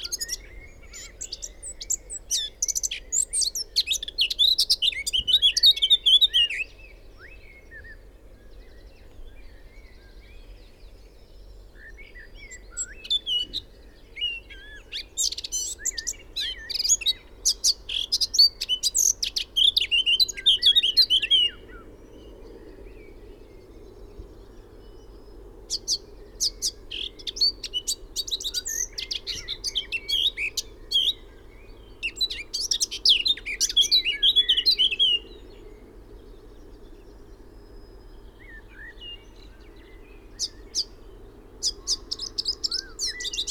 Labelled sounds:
Eurasian Blackcap (Sylvia atricapilla)
- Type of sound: song